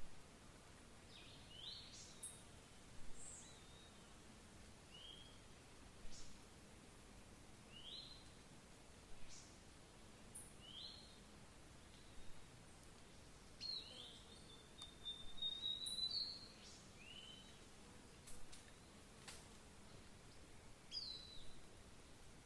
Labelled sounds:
Grey-and-gold Warbler (Myiothlypis fraseri)
- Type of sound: song